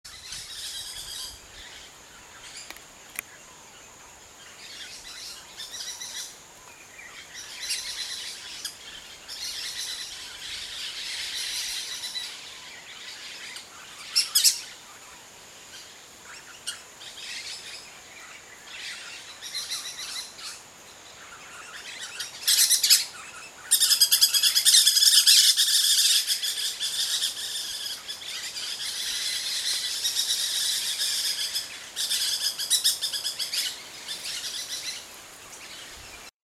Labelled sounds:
Pfrimer's Parakeet (Pyrrhura pfrimeri)
- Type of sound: song
- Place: Lavandeira, Tocantins, Brazil
- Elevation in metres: 440
- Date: 2014-02-16 14:00
- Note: Flock in a rice culture! There were near outcrops limestones and dry forest